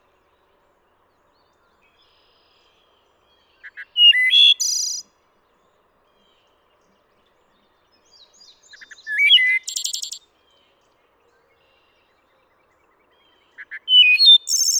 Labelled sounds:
Wood Thrush (Hylocichla mustelina)
- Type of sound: song